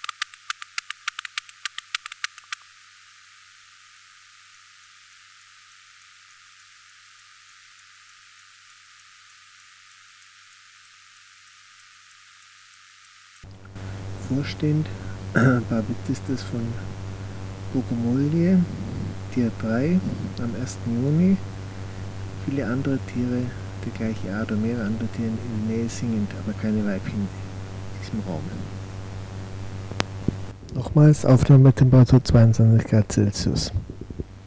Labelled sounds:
Hvar Saw Bush-cricket (Barbitistes kaltenbachi)
- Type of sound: ? calling song